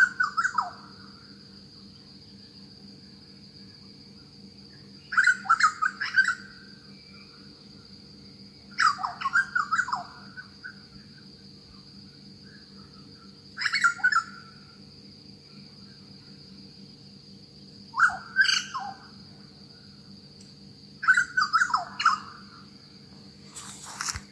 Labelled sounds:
Silver-backed Butcherbird (Cracticus argenteus)
- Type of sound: dawn song